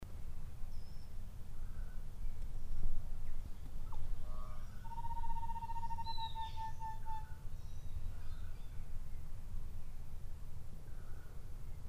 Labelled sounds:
Rufous-and-white Wren (Thryophilus rufalbus)
- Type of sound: song
- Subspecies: minlosi
- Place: San Isidro (Predio Corponor), vereda El Tabiro, San Cayetano, Norte de Santander, Colombia
- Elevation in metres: 380
- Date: 2009-12-17 07:00
- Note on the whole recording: BSA 742